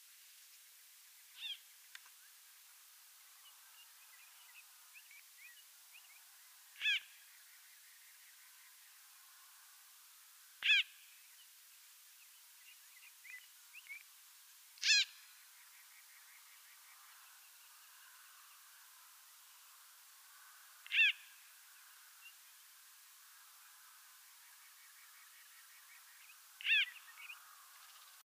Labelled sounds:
Scott's Oriole (Icterus parisorum)